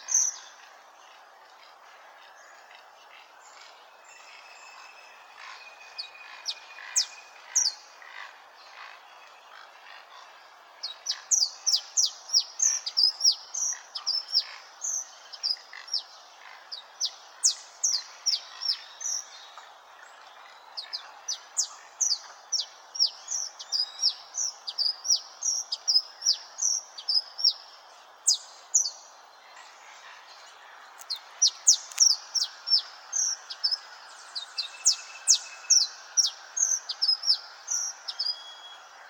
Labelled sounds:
Saffron Finch (Sicalis flaveola)
- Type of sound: song